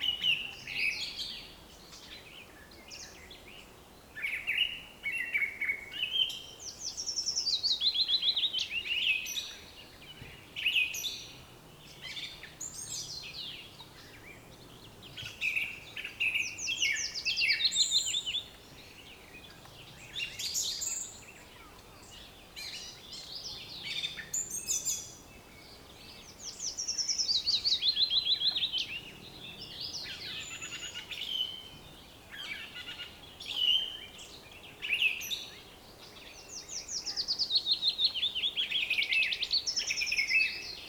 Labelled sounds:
Song Thrush (Turdus philomelos)
- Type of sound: song